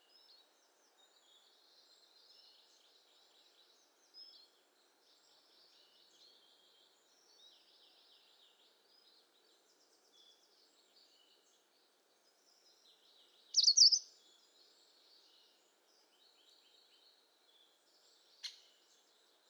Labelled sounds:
Two-barred Warbler (Phylloscopus plumbeitarsus)
- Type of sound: song